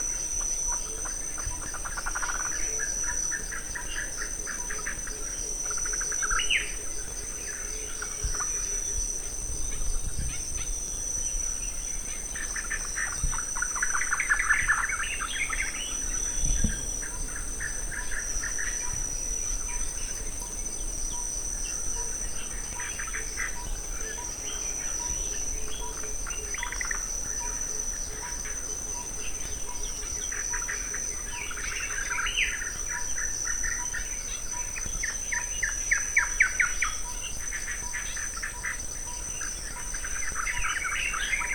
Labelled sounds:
Western Nicator (Nicator chloris)
- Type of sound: song